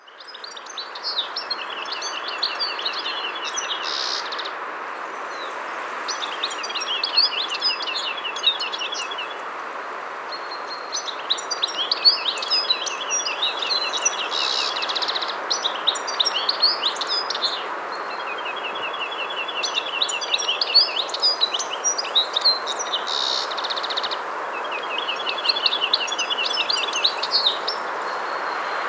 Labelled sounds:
European Goldfinch (Carduelis carduelis)
- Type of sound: song
- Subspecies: niediecki
- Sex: male
- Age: adult
- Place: Silifke, Mersin, Turkey
- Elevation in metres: 950
- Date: 2023-05-05 12:00